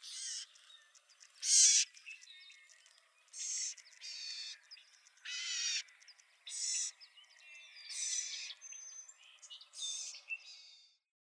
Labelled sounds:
California Gnatcatcher (Polioptila californica)
- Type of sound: call